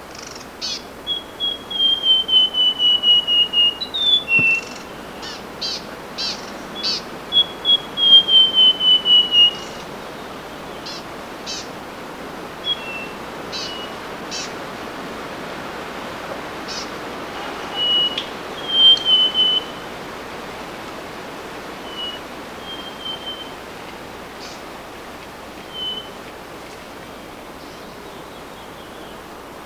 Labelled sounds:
Rusty Mouse-warbler (Origma murina)